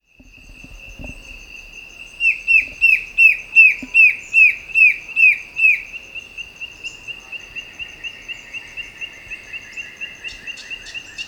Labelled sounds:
Black-headed Antbird (Percnostola rufifrons)
- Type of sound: song
- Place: Brownsberg Natuurpark, Brokopondo, Suriname
- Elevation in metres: 480
- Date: 2017-03-13 08:18